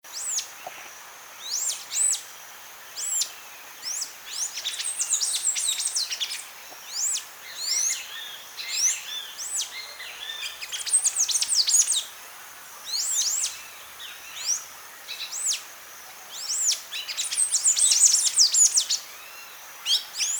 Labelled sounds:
Palm Tanager (Thraupis palmarum)
- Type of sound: call, song
- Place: Reserva Ecológica de Guapi Açu (REGUA), RJ, Brazil
- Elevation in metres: 30
- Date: 2017-09-08 16:00
- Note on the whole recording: A group of about 5 birds singing and foraging from a large leafless tree on the forest edge near a manicured garden, about 30ft away